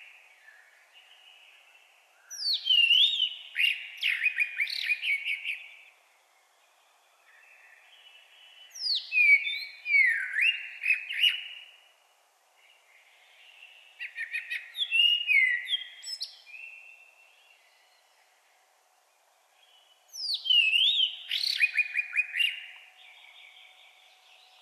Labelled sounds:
Chinese Blackbird (Turdus mandarinus)